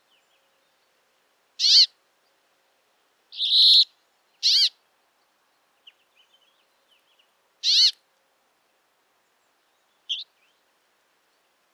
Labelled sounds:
Brambling (Fringilla montifringilla)